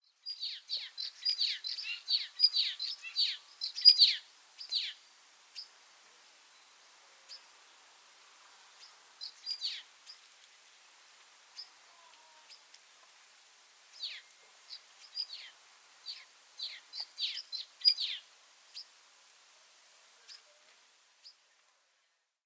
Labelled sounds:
White-winged Snowfinch (Montifringilla nivalis)
- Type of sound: call
- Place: Campo Imperatore, AQ, Italy
- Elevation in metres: 2100
- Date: 2017-06-14 12:00
- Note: Calling from a windowsill, few meters from the nest